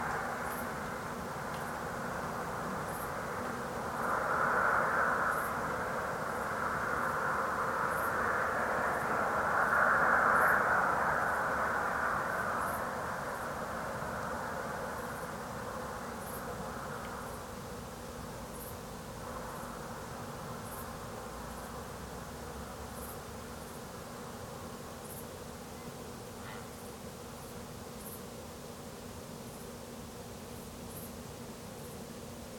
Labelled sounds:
Purple Heron (Ardea purpurea)
- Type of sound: nocturnal flight call